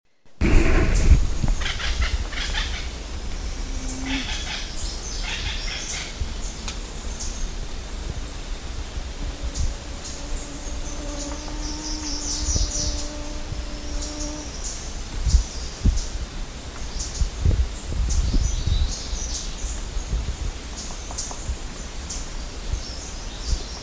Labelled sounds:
Acorn Woodpecker (Melanerpes formicivorus)
- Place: PNN Alto Guanentá, Reserva Cachalú, Colombia
- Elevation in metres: 2000
- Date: 2000-01-15